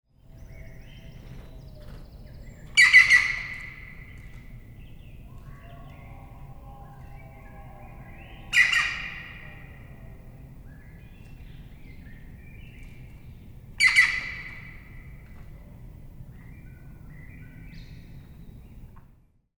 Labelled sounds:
European Green Woodpecker (Picus viridis)
- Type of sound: alarm call
- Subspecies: viridis
- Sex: male, uncertain
- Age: adult
- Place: Leoncin, Poland
- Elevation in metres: 70
- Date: 2020-03-18 06:00